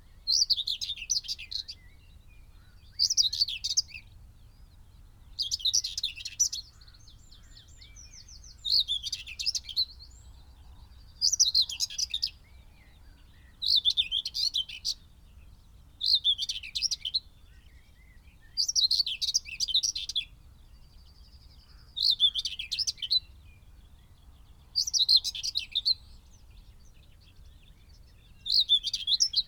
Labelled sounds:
Common Whitethroat (Curruca communis)
- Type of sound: song